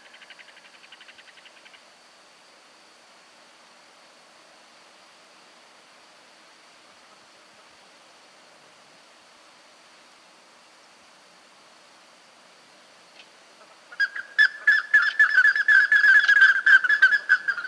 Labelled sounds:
Plumbeous Ibis (Theristicus caerulescens)
- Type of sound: duet